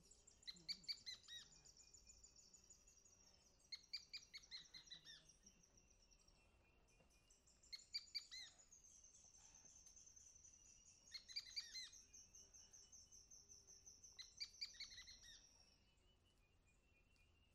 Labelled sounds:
Rusty-headed Spinetail (Synallaxis fuscorufa)
- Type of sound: song